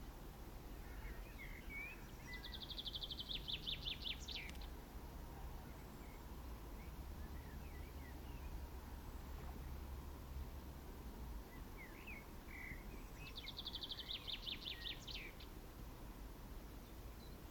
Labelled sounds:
Common Chaffinch (Fringilla coelebs)
- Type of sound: song
- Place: Region Hannover (near Uetze), Niedersachsen, Germany
- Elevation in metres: 60
- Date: 2021-04-30 20:20